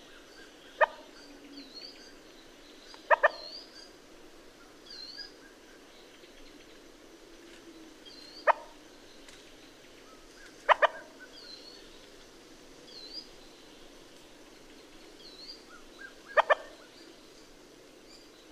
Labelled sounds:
Crested Coua (Coua cristata)
- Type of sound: call